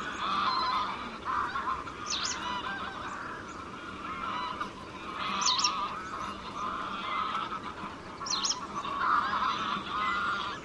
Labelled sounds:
White Wagtail (Motacilla alba)
- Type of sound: call